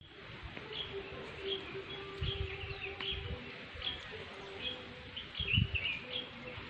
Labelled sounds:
Lesser Honeyguide (Indicator minor)
- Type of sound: call
- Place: Mandegee farm, oloitoktok, Kenya
- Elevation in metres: 1500
- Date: 2020-10-02 10:10